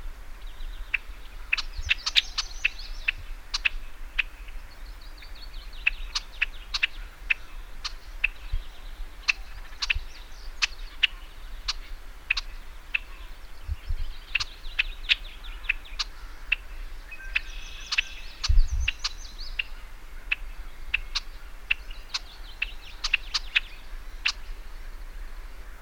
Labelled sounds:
Red-winged Blackbird (Agelaius phoeniceus)
- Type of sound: call